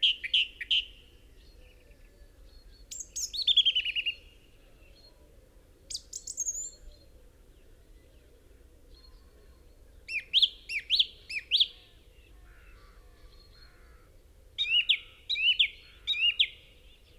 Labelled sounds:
Song Thrush (Turdus philomelos)
- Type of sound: song